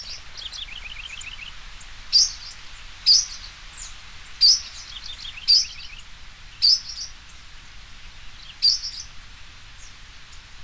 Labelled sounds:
Cobalt-rumped Parrotlet (Forpus xanthopterygius)
- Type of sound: call
- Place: Serra da Canastra, Minas Gerais, Brazil
- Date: 2004-08-02 07:30
- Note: ID certainty 100%. (Archiv. tape 329 side A track 24 seq. A)